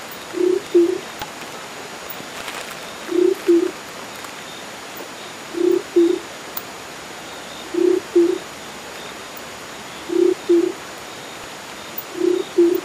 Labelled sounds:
Nacunda Nighthawk (Chordeiles nacunda)
- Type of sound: song
- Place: Santa Rita do Novo Destino, Goiás, Chácara Jayrson, Brazil
- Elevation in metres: 500
- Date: 2020-07-15 5:49